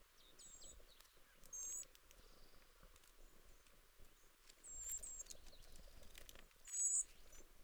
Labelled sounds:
Spotted Towhee (Pipilo maculatus)
- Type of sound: call
- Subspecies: socorroensis
- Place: Isla Socorro -- Volcán Everman, Mexico
- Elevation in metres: 950
- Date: 2024-02-08 12:00